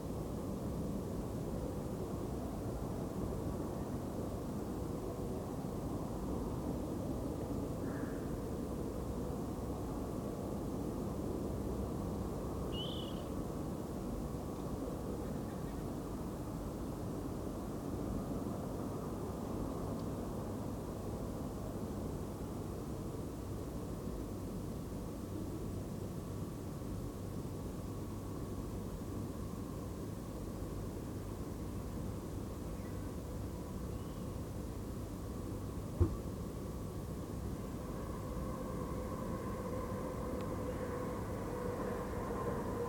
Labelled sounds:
Water Rail (Rallus aquaticus)
- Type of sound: nocturnal flight call